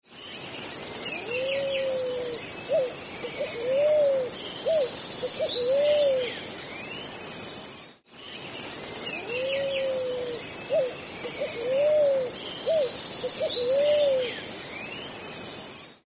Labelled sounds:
Red-billed Pigeon (Patagioenas flavirostris)
- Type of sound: song
- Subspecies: flavirostris
- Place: Los Tarrales, Guatemala
- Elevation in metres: 1500
- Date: 2011-02-05 06:00
- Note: Moist evergreen forest. Single song repeated